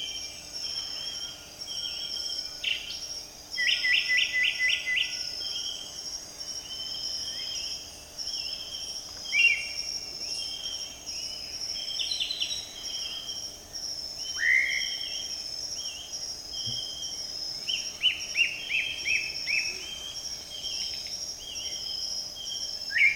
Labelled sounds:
Lawrence's Thrush (Turdus lawrencii)